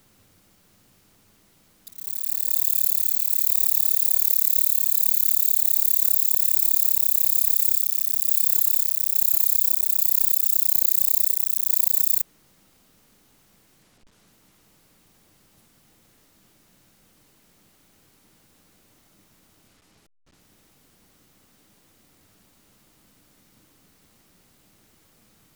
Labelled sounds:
Roesel’s Bush-cricket (Roeseliana roeselii)
- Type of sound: calling song
- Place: Susteren, near IJzerenbos, Netherlands
- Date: 1992-09-22